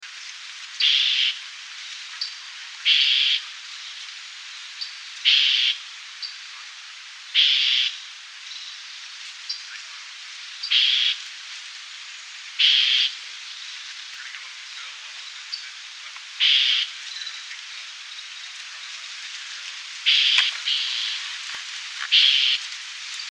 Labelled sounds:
Madagascar Swamp Warbler (Acrocephalus newtoni)
- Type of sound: Call
- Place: Toamasina Province; Andasibe-Mantadia National Park, Mantadia, Madagascar
- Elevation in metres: 970
- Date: 2010-11-16 11:37